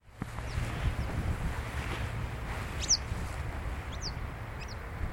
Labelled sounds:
Western Yellow Wagtail (Motacilla flava)
- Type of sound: call
- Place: Berlin, Berlin, Germany
- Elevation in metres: 70
- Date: 2012-04-28 00:00